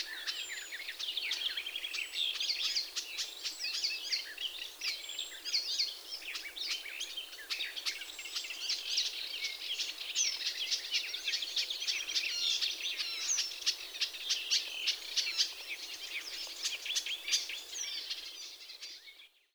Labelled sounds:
Eurasian Penduline Tit (Remiz pendulinus)
- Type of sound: call